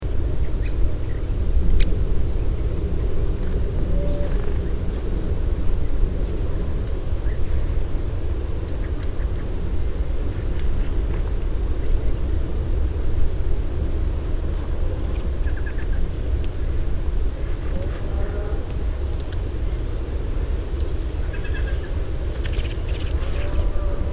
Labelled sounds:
Lesser Spotted Woodpecker (Dryobates minor)
- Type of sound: call, flight call, wings and picking
- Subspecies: minor
- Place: Dąbrówka (near Kuligów), Wołomin County, Mazowieckie, Poland
- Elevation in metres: 70
- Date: 2012-11-18 16:00